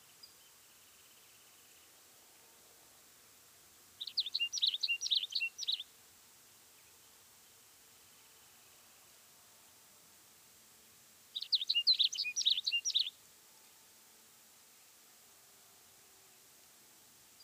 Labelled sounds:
Bell's Sparrow (Artemisiospiza belli)
- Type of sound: song